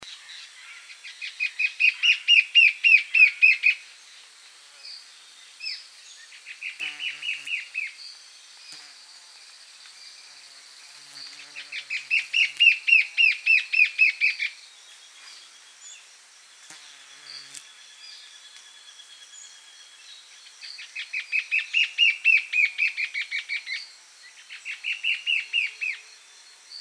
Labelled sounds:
Silvery-flanked Antwren (Myrmotherula luctuosa)
- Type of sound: song
- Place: Reserva Natural da Vale do Rio Doce, ES, Brazil
- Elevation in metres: 40
- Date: 2001-01-26 08:29